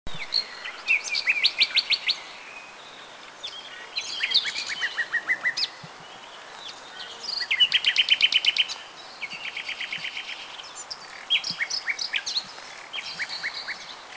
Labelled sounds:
Common Nightingale (Luscinia megarhynchos)
- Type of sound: song
- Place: Viersel, Antwerp, Flanders, Belgium
- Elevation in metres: 10
- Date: 2010-05-15 08:00